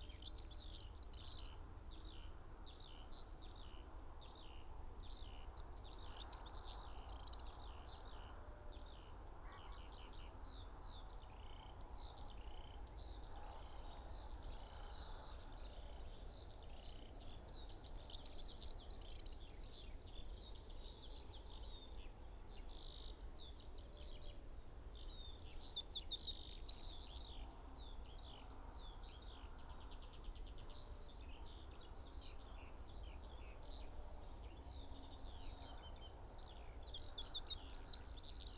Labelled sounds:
Corn Bunting (Emberiza calandra)
- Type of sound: song